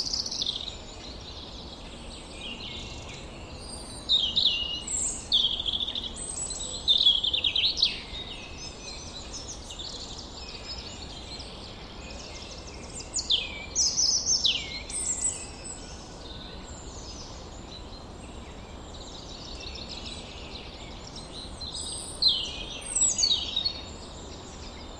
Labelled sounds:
European Robin (Erithacus rubecula)
- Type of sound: song